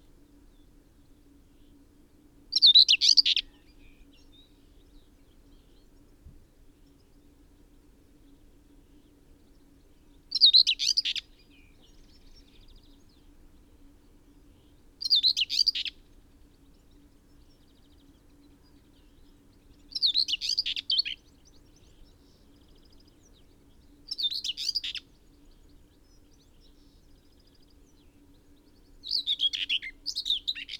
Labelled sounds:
Common Whitethroat (Curruca communis)